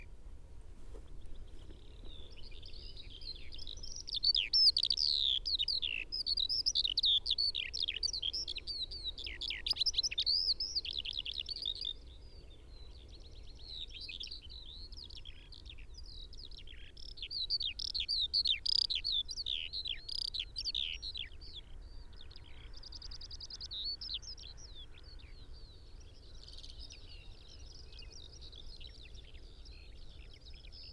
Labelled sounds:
Eurasian Skylark (Alauda arvensis)
- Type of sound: song
- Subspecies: arvensis
- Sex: male
- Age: adult
- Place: Ryedale District, (near West Lutton), North Yorkshire, England, United Kingdom
- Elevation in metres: 120
- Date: 2019-07-02 07:25
- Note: Skylark song ... not filtered ... parabolic ... background noise ... bird singing from post